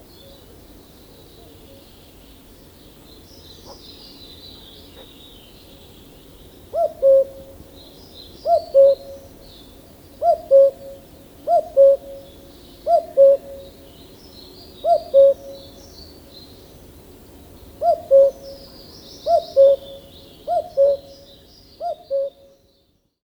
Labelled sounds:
Common Cuckoo (Cuculus canorus)
- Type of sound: song